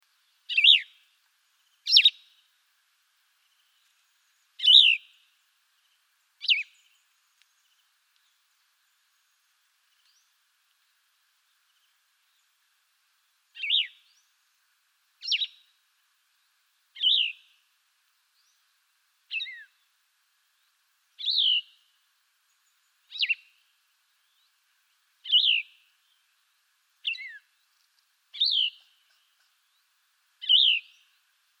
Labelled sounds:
Plumbeous Vireo (Vireo plumbeus)
- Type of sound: song
- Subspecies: plumbeus
- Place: Rucker Canyon, Chiricahua Mountains, United States
- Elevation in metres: 1800
- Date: 2020-06-03 06:18